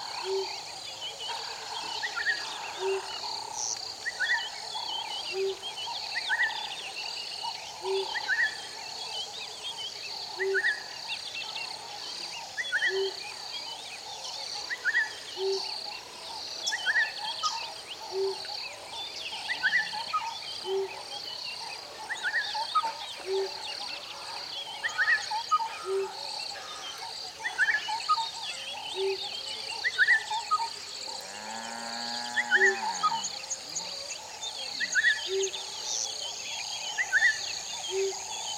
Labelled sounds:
Streaky-breasted Flufftail (Sarothrura boehmi)
- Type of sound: song